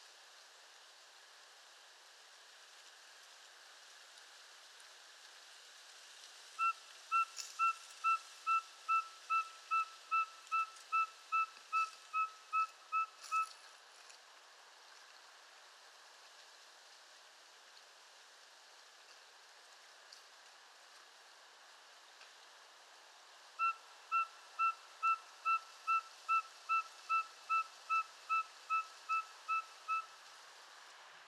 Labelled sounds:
Colima Pygmy Owl (Glaucidium palmarum)
- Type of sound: song